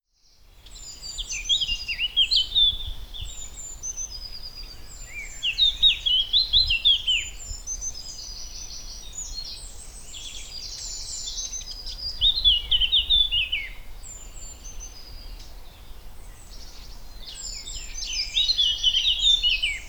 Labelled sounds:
Eurasian Blackcap (Sylvia atricapilla)
- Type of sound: song
- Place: San Marco dei Cavoti, Provincia di Benevento, Campania, Italy
- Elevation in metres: 700
- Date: 2016-04-30 07:00